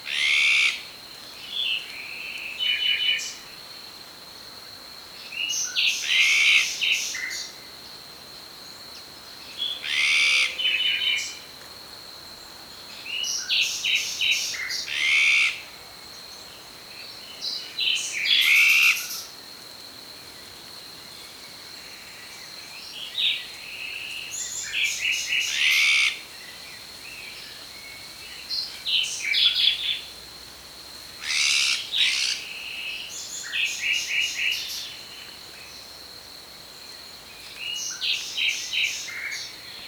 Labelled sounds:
Iberian Magpie (Cyanopica cooki)
- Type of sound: call
- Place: Santiago (near Tavira), Tavira, Faro, Portugal
- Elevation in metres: 10
- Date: 2019-04-16 19:56